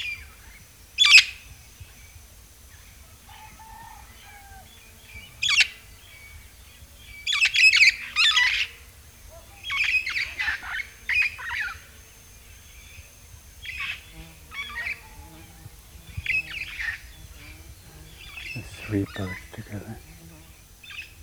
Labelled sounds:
Red-lored Amazon (Amazona autumnalis)
- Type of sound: call